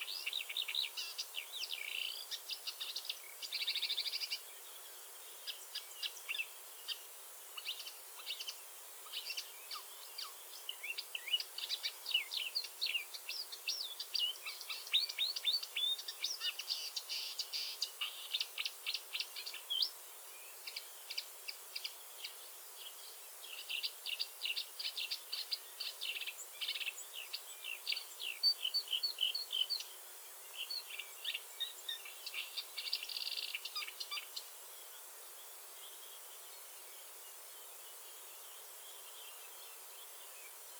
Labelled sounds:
Marsh Warbler (Acrocephalus palustris)